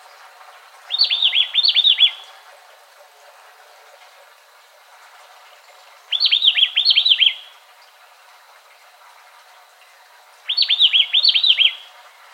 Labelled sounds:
Chin Hills Wren-Babbler (Spelaeornis oatesi)
- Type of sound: song